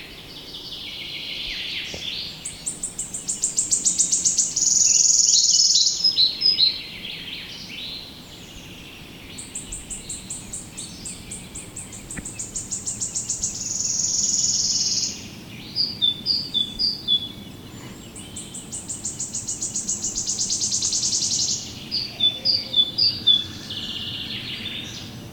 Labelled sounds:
Wood Warbler (Phylloscopus sibilatrix)
- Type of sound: song